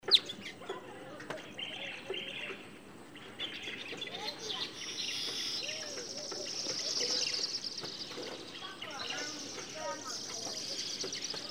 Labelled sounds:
African Palm Swift (Cypsiurus parvus)
- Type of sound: flight call
- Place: Comoe, Cascades, Burkina Faso
- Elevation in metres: 300
- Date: 2012-12-02 11:00